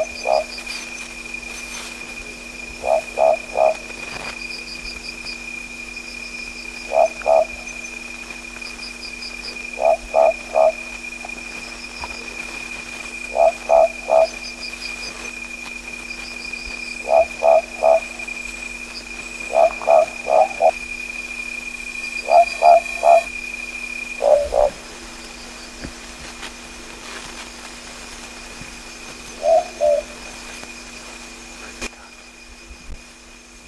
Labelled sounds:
Australian Boobook (Ninox boobook)